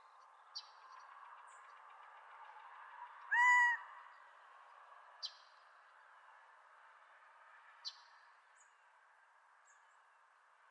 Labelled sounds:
Gambel's Quail (Callipepla gambelii)
- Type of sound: call